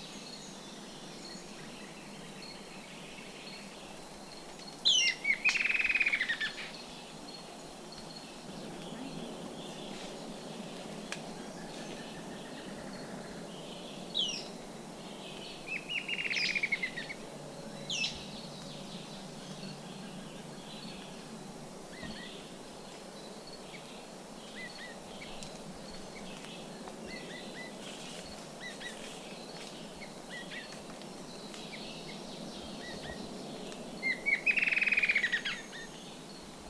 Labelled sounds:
Rufous-margined Antwren (Herpsilochmus rufimarginatus)
- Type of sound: song